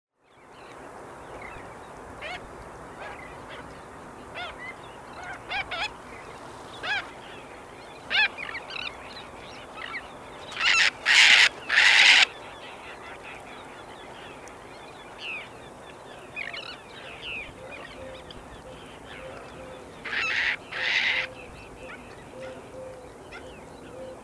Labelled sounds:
Marbled Godwit (Limosa fedoa)
- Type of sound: call, flight call
- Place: J Street Marina, Chula Vista, San Diego Co, California, United States
- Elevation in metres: 0
- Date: 2020-05-27 06:52
- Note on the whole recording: one in flight, it seemed agitated when it made the odd calls